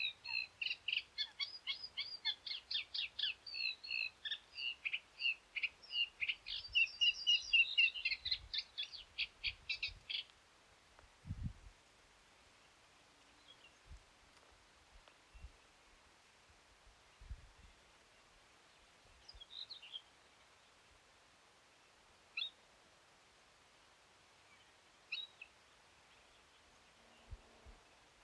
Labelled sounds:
Eurasian Reed Warbler (Acrocephalus scirpaceus)
- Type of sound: song